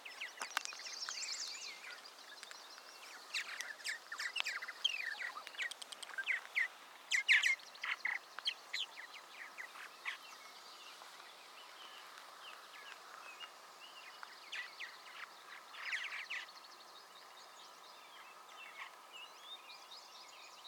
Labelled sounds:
Purple Martin (Progne subis)